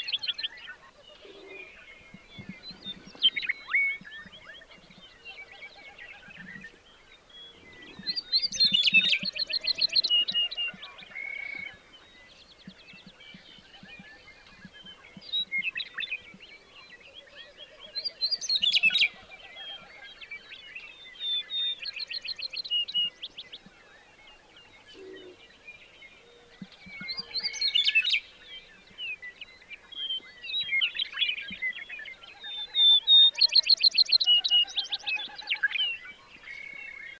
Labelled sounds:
Vesper Sparrow (Pooecetes gramineus)
- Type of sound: song